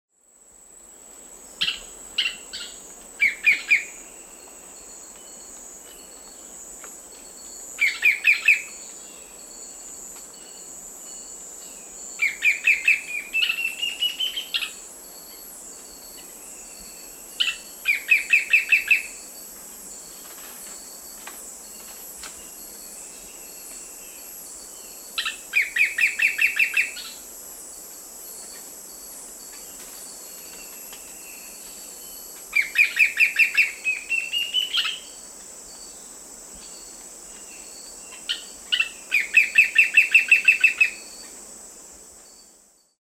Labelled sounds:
Dusky Antbird (Cercomacroides tyrannina)
- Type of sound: call, duet
- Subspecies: tyrannina
- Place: Esmeraldas: Playa de Oro, village and vicinity, Río Santiago, Ecuador
- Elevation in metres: 60
- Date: 1996-03-07